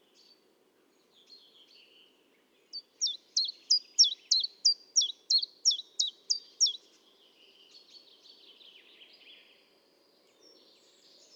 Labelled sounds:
Common Chiffchaff (Phylloscopus collybita)
- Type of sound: song